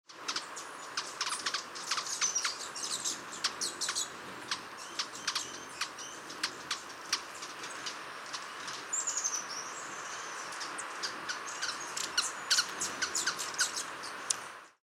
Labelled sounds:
Rufous-tailed Hummingbird (Amazilia tzacatl)